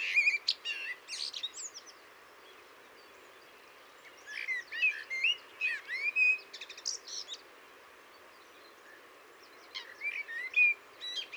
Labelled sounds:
Common Blackbird (Turdus merula)